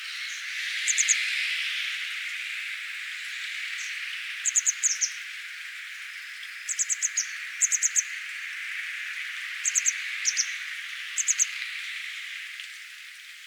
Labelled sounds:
Grey Wagtail (Motacilla cinerea)
- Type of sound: begging call, call, flight call
- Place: Brussel, Vlaams-Brabant, Vlaanderen, Belgium
- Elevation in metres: 10
- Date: 2018-06-16 12:03
- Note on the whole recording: Habitat: River at the edge of the city in an industrial area Behaviour: 2 juveniles calling, begging. Sitting on rock at the edge of the water. Two adults flying around and in the mean time calling as well. Modifications: 2 intervals have been shortened to eliminate. Noises such as passing cars and planes have been softened bit